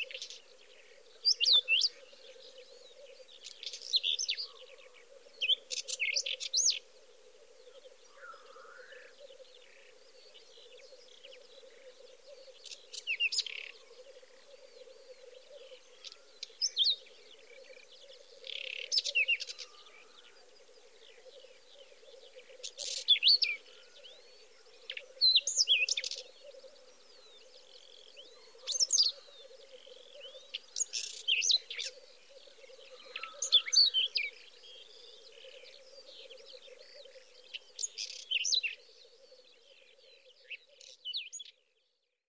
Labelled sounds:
Whinchat (Saxicola rubetra)
- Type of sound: song